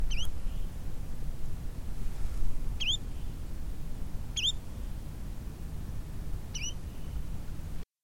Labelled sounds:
Spotted Redshank (Tringa erythropus)
- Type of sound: call
- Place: Tübingen (near Dußlingen), Tübingen, Baden-Württemberg, Germany
- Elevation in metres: 460
- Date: 2012-08-13 20:00
- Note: first year bird (K1) flying off from a little pond